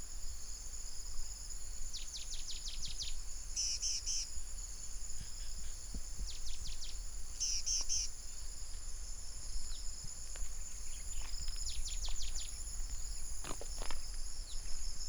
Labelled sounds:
Rufescent Prinia (Prinia rufescens)
- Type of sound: call